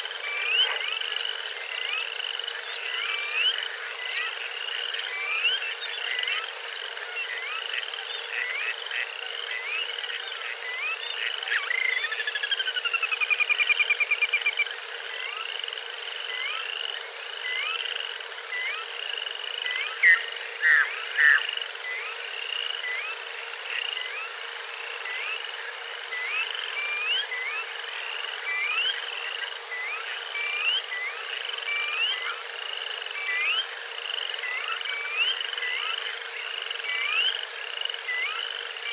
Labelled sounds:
Sora (Porzana carolina)